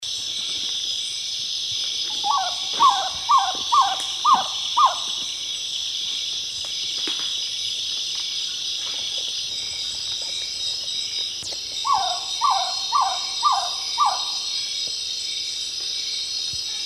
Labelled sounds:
Mottled Owl (Strix virgata)
- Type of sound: call
- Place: Napo: Napo Galeras, Ecuador
- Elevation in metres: 1175
- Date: 2005-03-31 18:55
- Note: After playback of Megascops napensis song. Humid primary forest